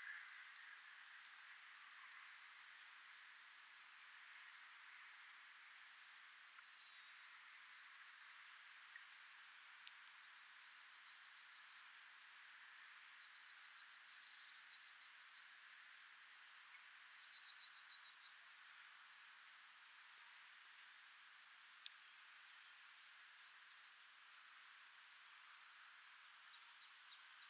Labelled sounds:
Red Avadavat (Amandava amandava)
- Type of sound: call